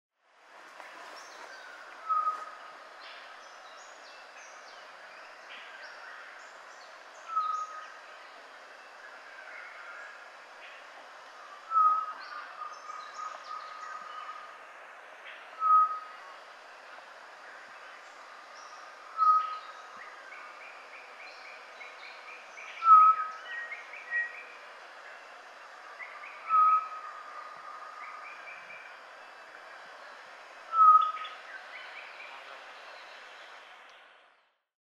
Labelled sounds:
Black-fronted Bushshrike (Chlorophoneus nigrifrons)
- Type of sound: song
- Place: Manyenjere forest, Nyika NP, Zambia
- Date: 2017-12-10 06:30